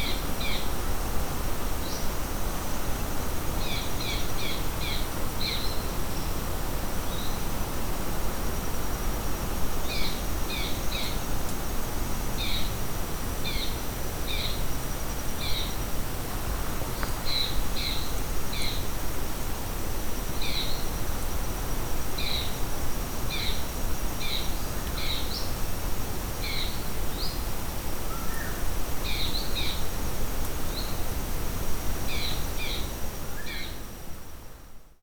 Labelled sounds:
Bertoni's Antbird (Drymophila rubricollis)
- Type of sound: call